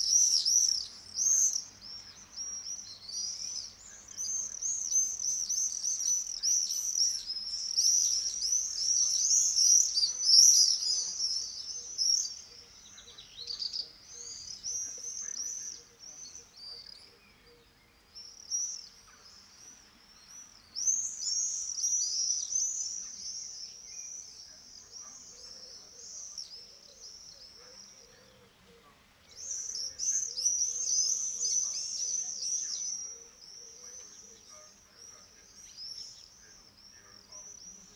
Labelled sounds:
Common Swift (Apus apus)
- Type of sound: flight call